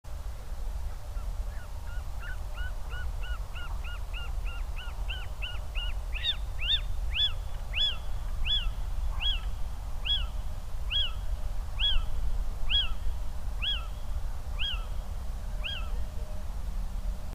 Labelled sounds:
Little Owl (Athene noctua)
- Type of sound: call
- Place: espartinas, sevilla, andalucía, Spain
- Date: 2017-03-14